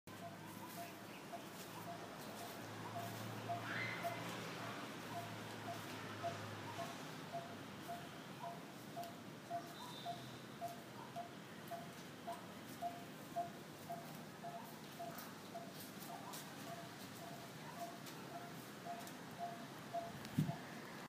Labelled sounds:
Coppersmith Barbet (Psilopogon haemacephalus)
- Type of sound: call, song
- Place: Philippines
- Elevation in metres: 20
- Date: 2015-02-17 10:00